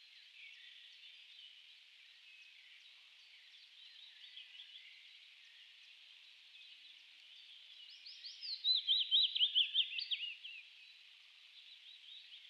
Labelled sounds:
Willow Warbler (Phylloscopus trochilus)
- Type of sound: song